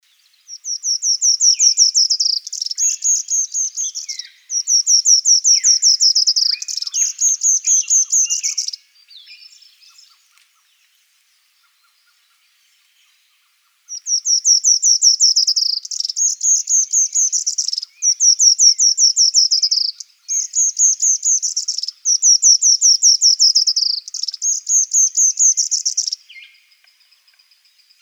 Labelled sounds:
Stripe-throated Jery (Neomixis striatigula)
- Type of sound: song
- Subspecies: pallidior
- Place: Ifaty, Moosa park, Madagascar
- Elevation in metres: 10
- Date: 2012-11-08